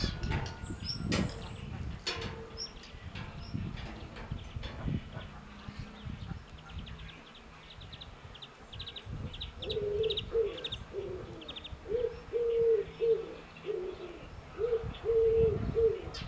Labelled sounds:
Black Redstart (Phoenicurus ochruros)
- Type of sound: call